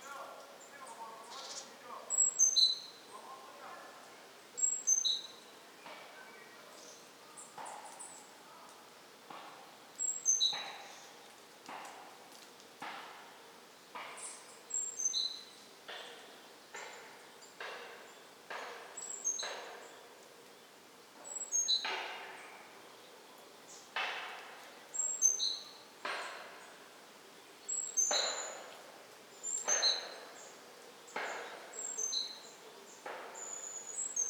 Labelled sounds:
Great Tit (Parus major)
- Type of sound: call